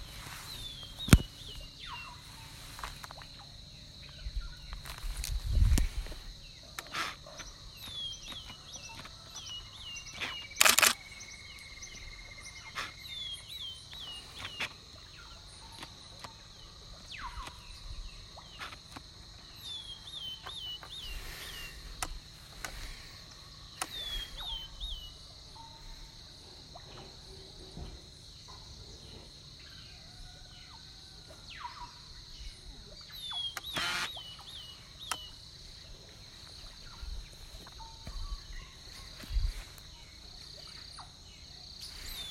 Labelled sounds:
Chestnut-crowned Becard (Pachyramphus castaneus)
- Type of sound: song